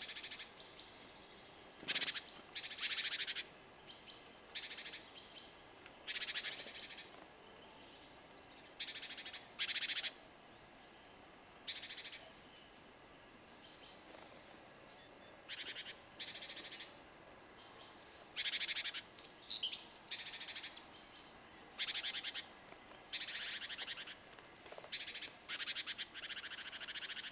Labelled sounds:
Great Tit (Parus major)
- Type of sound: call